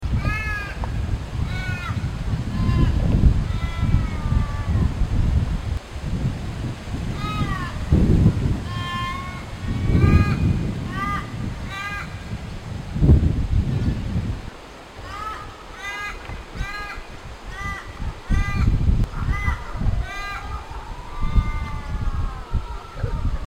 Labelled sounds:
Australian Raven (Corvus coronoides)
- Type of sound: call
- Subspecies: coronoides
- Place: Eleebana, New South Wales, Australia
- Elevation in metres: 10
- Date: 2014-12-22 14:00
- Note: A flock of birds calling in a suburban park